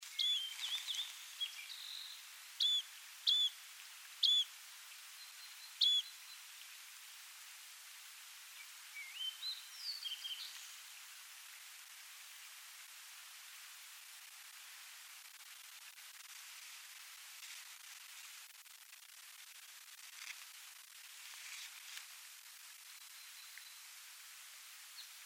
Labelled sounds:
American Dusky Flycatcher (Empidonax oberholseri)
- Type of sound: song
- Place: Wyman Canyon, White Mountains, Inyo, California, United States
- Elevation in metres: 2400
- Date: 1995-06-02 19:30